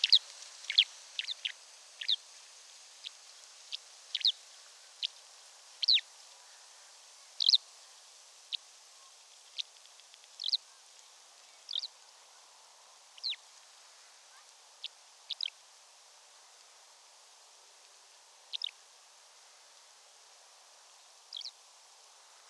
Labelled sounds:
Eurasian Skylark (Alauda arvensis)
- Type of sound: flight call
- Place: Corbreuse, Essonne, Île-de-France, France
- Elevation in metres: 150
- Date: 2020-01-18 09:00